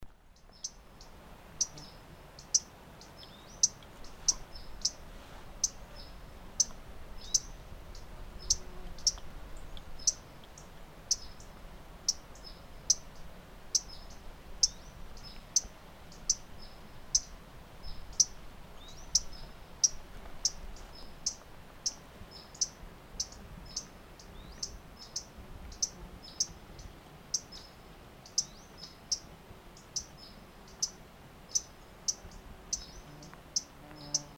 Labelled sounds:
MacGillivray's Warbler (Geothlypis tolmiei)
- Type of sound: call
- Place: Blackleaf Canyon Area, Teton County, Montana, United States
- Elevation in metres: 1700
- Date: 2016-07-23 14:14